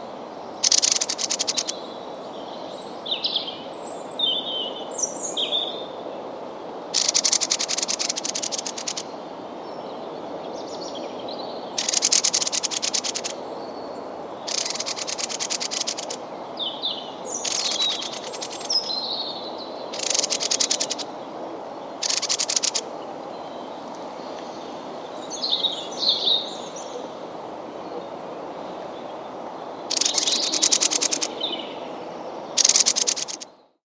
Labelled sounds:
Mistle Thrush (Turdus viscivorus)
- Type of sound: call